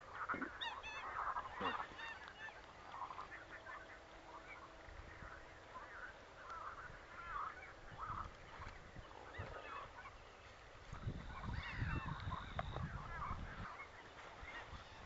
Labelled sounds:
Eurasian Coot (Fulica atra)
- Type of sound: flight call
- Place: Novocheboksarsk, gorod Novocheboksarsk, Chuvashia, Russian Federation
- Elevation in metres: 50
- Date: 2013-05-12 01:30